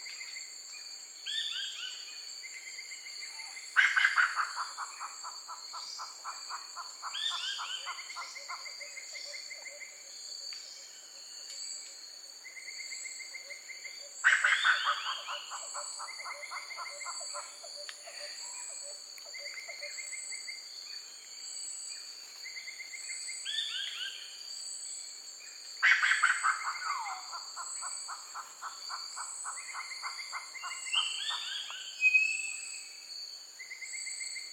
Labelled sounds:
Malayan Peacock-Pheasant (Polyplectron malacense)
- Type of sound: call